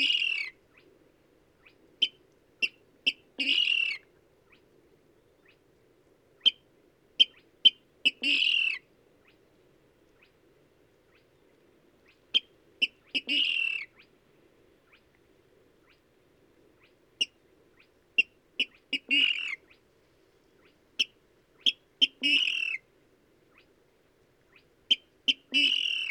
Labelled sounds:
Water Rail (Rallus aquaticus)
- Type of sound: song